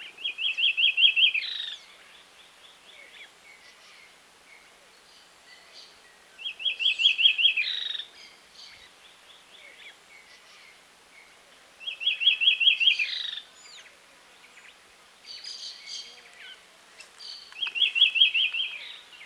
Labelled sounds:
Ashy-headed Greenlet (Hylophilus pectoralis)
- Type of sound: song